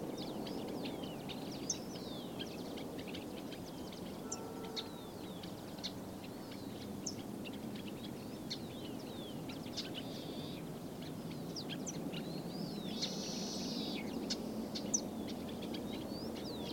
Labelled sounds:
Yellow-hooded Blackbird (Chrysomus icterocephalus)